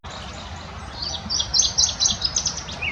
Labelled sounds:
Northern Waterthrush (Parkesia noveboracensis)
- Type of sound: song
- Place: Virginia Kendall Lake Park, Summit County, Ohio, United States
- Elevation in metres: 240
- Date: 2017-05-03 08:00